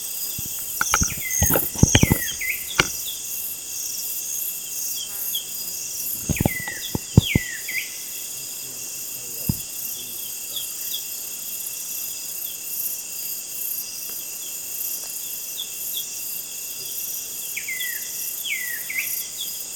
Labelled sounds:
African Emerald Cuckoo (Chrysococcyx cupreus)
- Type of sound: song
- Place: Atewa Forest, Ghana
- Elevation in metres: 600
- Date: 2021-10-29 02:30